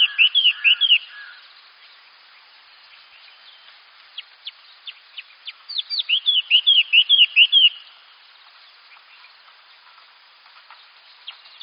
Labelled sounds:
Spiny Babbler (Turdoides nipalensis)
- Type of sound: subsong